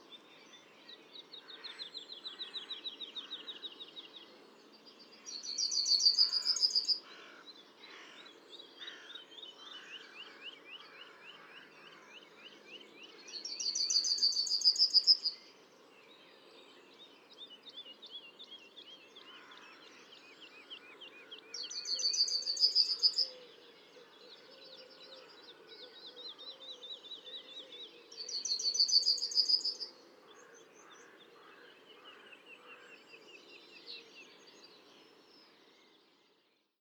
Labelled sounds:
Yellowhammer (Emberiza citrinella)
- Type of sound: song